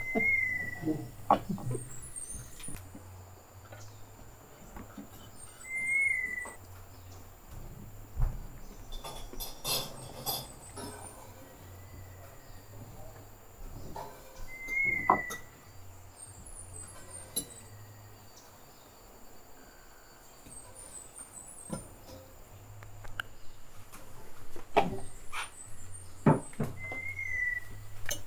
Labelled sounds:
Little Tinamou (Crypturellus soui)
- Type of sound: song
- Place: Bosque del Rio Tigre Lodge, Osa Peninsula, Costa Rica
- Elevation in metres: 80
- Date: 2020-03-06 11:30